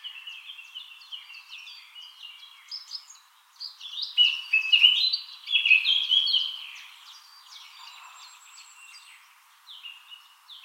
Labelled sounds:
Eurasian Blackcap (Sylvia atricapilla)
- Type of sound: song